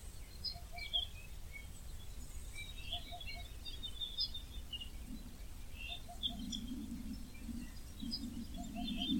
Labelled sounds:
Eurasian Hoopoe (Upupa epops)
- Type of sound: flight call
- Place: Telpost Brobbelbies Zuid (Voorjaar) (near Uden), Landerd, Noord-Brabant, Netherlands
- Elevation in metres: 20
- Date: 2021-05-01 07:26
- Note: De opname is enigszins versterkt en gefilterd d.m.v. ruisonderdrukking